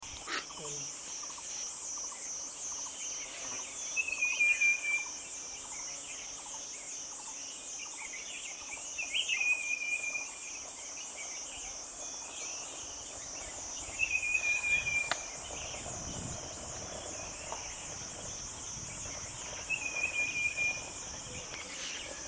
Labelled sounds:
Rufous-fronted Babbler (Cyanoderma rufifrons)
- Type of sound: song
- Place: Manas, Assam, India
- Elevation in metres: 100
- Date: 2019-04-17 14:11